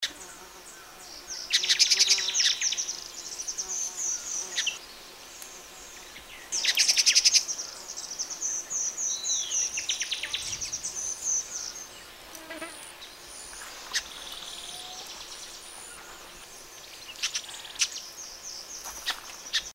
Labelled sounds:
Sakalava Weaver (Ploceus sakalava)
- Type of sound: call, song
- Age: juvenile
- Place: Parc Mosa, Ifaty, Toliara, Madagascar
- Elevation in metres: 20
- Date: 2013-11-28 10:30